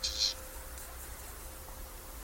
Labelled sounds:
Eurasian Reed Warbler (Acrocephalus scirpaceus)
- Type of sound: call
- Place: Paul de Lagos, Lagos, Faro, Portugal
- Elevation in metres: 30
- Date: 2022-08-24 10:03